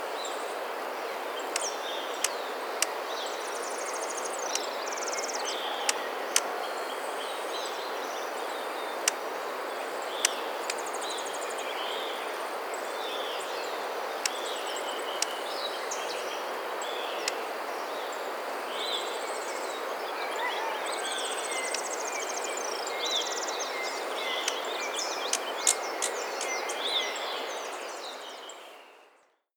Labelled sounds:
Tolima Blossomcrown (Anthocephala berlepschi)
- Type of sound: call
- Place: Ukuku Rural Lodge, Juntas, Ibague, Tolima, Colombia @ (4.5585, -75.3275), Colombia
- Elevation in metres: 1900
- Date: 2020-07-05 08:00